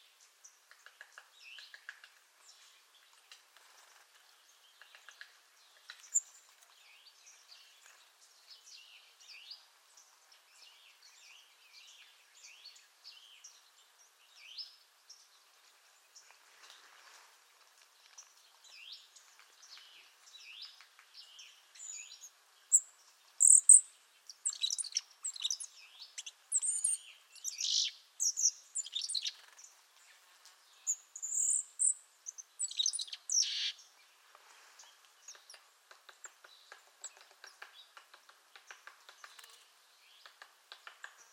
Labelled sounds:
Mexican Chickadee (Poecile sclateri)